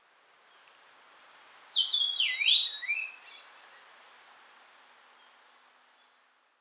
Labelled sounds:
Yunnan Fulvetta (Alcippe fratercula)
- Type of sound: song
- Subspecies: fratercula
- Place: Phou Fa, Phôngsali, Phongsali, Laos
- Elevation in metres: 1600
- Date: 2023-11-26 07:00